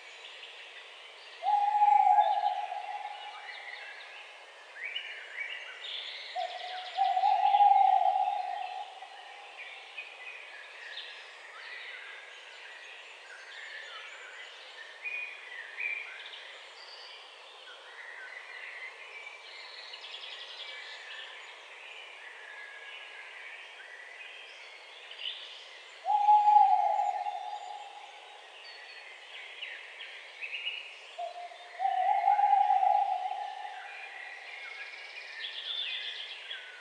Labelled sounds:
Tawny Owl (Strix aluco)
- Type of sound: song